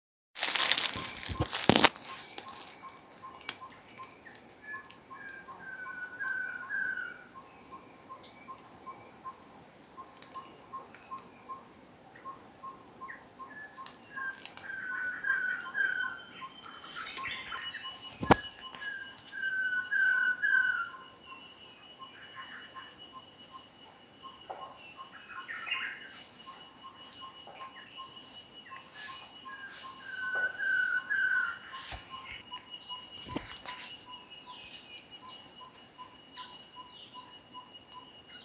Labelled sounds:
Red-tailed Bristlebill (Bleda syndactylus)
- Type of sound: call
- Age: adult
- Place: Minziro forest, Tanzania
- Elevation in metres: 1200
- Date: 2021-07-30 13:30